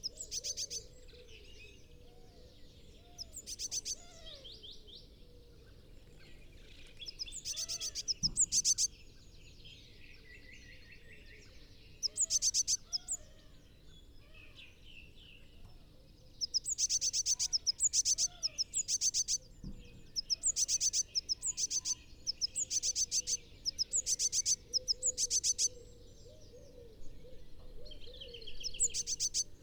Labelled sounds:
Eurasian Blue Tit (Cyanistes caeruleus)